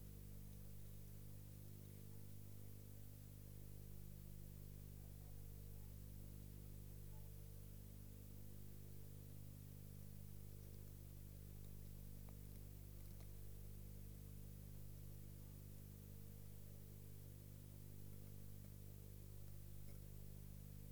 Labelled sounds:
Cyprian Plump Bush-cricket (Isophya mavromoustakisi)
- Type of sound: calling song